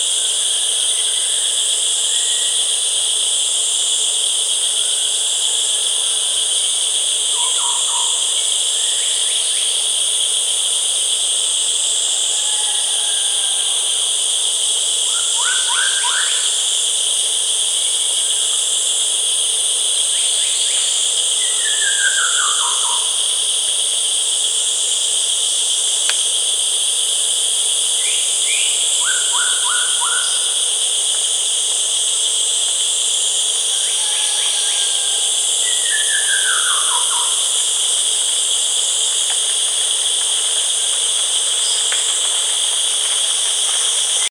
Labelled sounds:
Andaman Shama (Copsychus albiventris)
- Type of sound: song